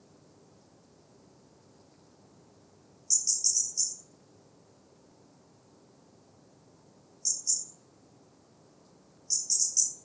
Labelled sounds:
European Robin (Erithacus rubecula)
- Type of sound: call